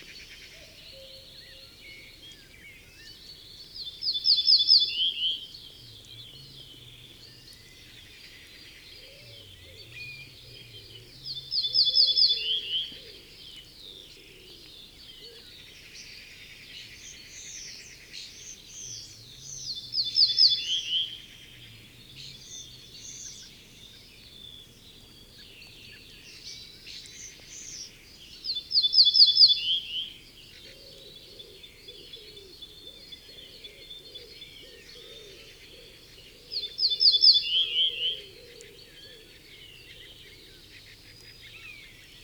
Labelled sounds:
Ortolan Bunting (Emberiza hortulana)
- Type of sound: song